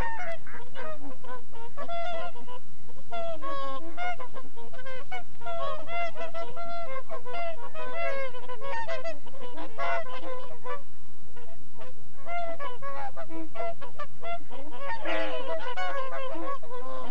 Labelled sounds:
Whooper Swan (Cygnus cygnus)
- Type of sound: nocturnal flight call